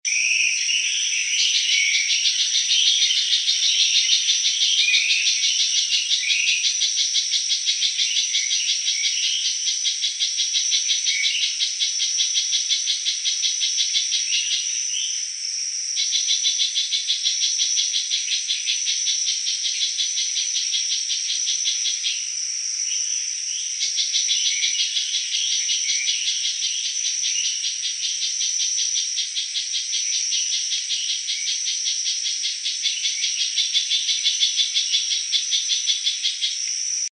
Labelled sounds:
Little Spiderhunter (Arachnothera longirostra)
- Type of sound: song
- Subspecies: prillwitzi
- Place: Gede Pangrango National Park, West Java Province, Java, Indonesia
- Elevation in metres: 1450
- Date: 2012-11-07 10:29